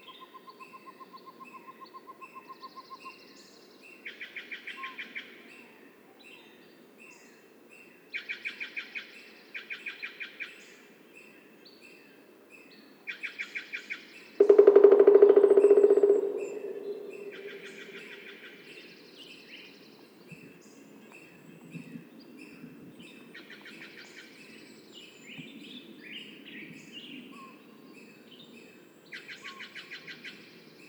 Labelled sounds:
Pileated Woodpecker (Dryocopus pileatus)
- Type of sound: drumming